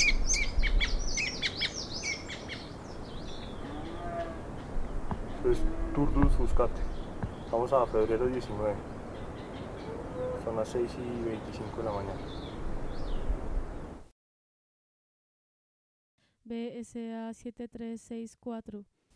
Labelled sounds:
Great Thrush (Turdus fuscater)